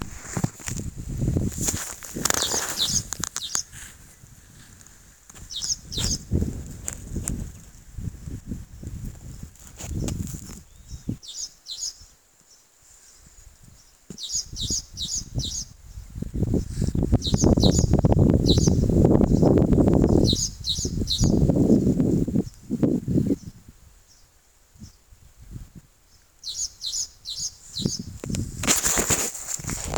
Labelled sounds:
Spanish Sparrow (Passer hispaniolensis)
- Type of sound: song
- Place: Cape Greco, Famagusta, Cyprus
- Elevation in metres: 30
- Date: 2014-04-11 15:00